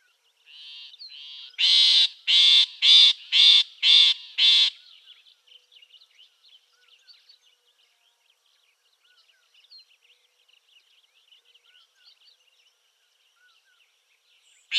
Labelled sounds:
Loggerhead Shrike (Lanius ludovicianus)
- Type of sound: dawn calling